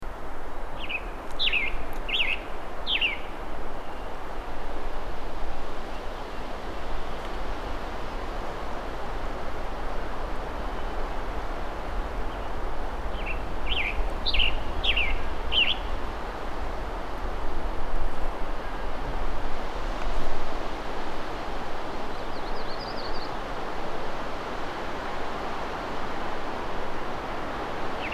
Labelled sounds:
Western Tanager (Piranga ludoviciana)
- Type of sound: song
- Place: Stoner Mesa, San Juan NF, Dolores County, Colorado, United States
- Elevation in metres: 3100
- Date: 2016-06-27 18:33
- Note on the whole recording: Good signal but breezy late afternoon conditions recording bird in spruce-fir woods near trailhead